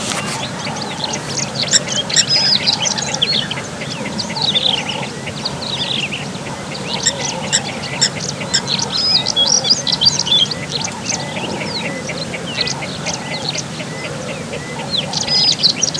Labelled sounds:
African Snipe (Gallinago nigripennis)
- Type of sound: call, flight call
- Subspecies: nigripennis
- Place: Delmas, Nkangala, Mpumalanga, South Africa
- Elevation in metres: 1500
- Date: 2014-09-13 07:40
- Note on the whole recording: Soft calls of several birds, most apparent at 35s, and tail feather noise just before 1 minute